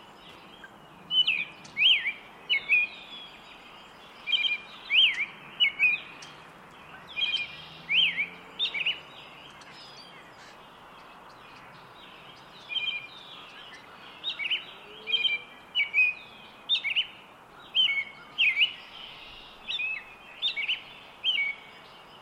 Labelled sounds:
American Robin (Turdus migratorius)
- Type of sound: song